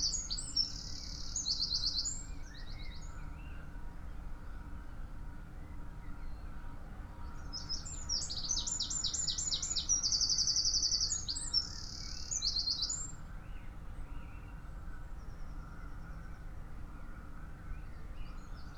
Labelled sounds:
Eurasian Wren (Troglodytes troglodytes)
- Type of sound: song